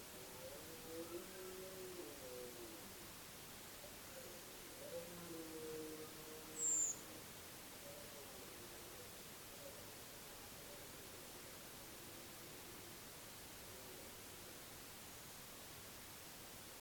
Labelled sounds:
Redwing (Turdus iliacus)
- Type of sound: flight call
- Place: North Norfolk District (near Holt), Norfolk, England, United Kingdom
- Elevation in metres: 60
- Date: 2017-10-09 02:00